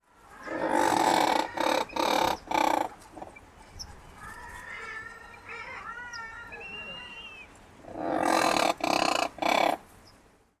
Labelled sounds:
Razorbill (Alca torda)
- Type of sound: begging call, call, hatchling or nestling
- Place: Bonden, Umeå kommun, Sweden
- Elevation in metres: -20
- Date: 2020-07-15 07:30